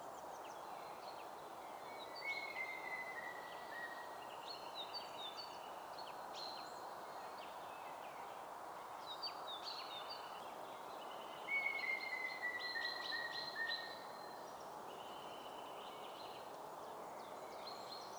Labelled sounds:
Grey-headed Woodpecker (Picus canus)
- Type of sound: song
- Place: Gaaden, Mödling District, Lower Austria, Austria
- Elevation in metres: 360
- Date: 2024-02-17 07:00
- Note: einige Sequenzen herausgeschnitten